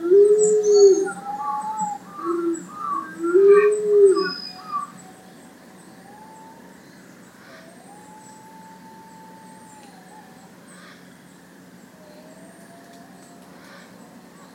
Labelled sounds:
Taiwan Green Pigeon (Treron formosae)
- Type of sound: song
- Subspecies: permagnus
- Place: Amami National forest, north part of Amami, Japan
- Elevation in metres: 260
- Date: 2018-03-03 10:30
- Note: Same individual as heard in the background of XC408623